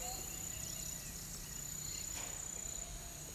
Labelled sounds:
Costa Rican Swift (Chaetura fumosa)
- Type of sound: call
- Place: Barrigones, Provincia de Puntarenas, Costa Rica
- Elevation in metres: 40
- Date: 2023-04-06 07:30